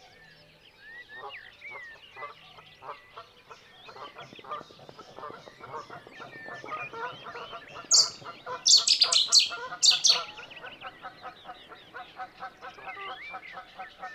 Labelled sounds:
Cetti's Warbler (Cettia cetti)
- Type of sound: song